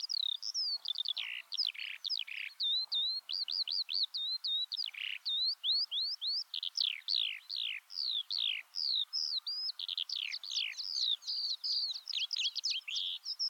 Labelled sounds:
Eurasian Skylark (Alauda arvensis)
- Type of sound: song